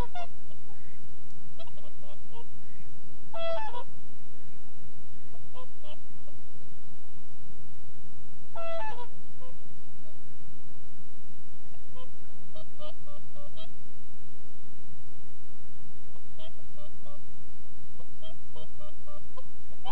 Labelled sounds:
Whooper Swan (Cygnus cygnus)
- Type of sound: nocturnal flight call